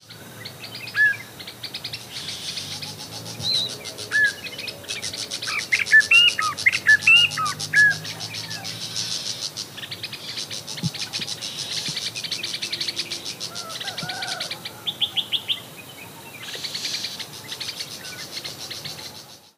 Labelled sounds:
Palani Laughingthrush (Montecincla fairbanki)
- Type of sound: call, song
- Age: adult
- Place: Idukki (near Kannan Devan Hills), Kerala, India
- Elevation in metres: 1500
- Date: 2006-02-11 09:00